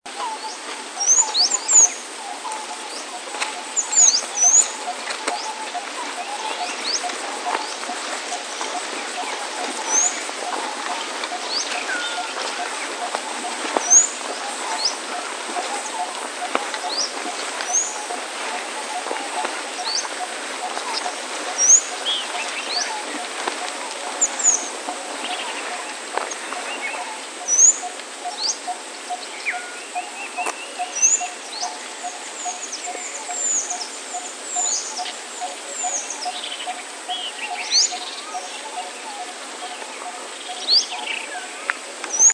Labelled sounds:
Small Minivet (Pericrocotus cinnamomeus)
- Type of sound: call, song
- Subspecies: vividus
- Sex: male
- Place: Pakokku, Magway Region, Myanmar
- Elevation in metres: 440
- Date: 2018-04-01 09:00